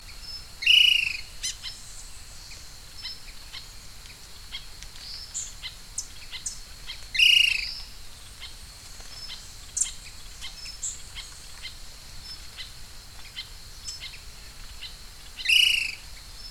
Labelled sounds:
Short-crested Flycatcher (Myiarchus ferox)
- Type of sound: call
- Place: Carmo road, Rio de Janeiro, Brazil
- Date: 2004-07-28 11:15
- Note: ID certainty 100%. (Archiv. tape 325 side B track 29 seq. B)